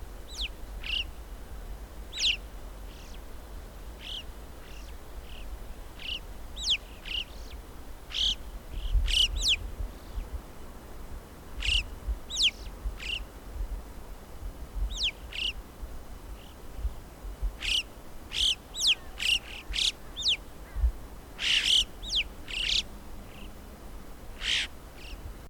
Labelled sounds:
Alpine Chough (Pyrrhocorax graculus)
- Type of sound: call